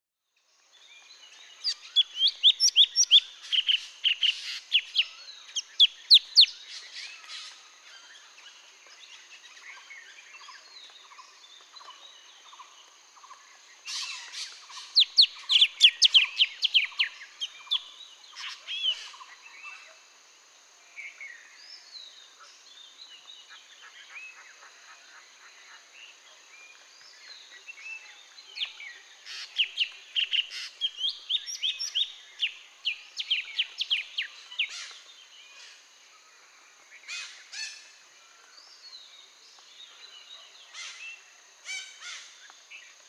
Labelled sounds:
Black Drongo (Dicrurus macrocercus)
- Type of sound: song
- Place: Nameri Eco Camp, Assam, India
- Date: 2018-04-07 05:30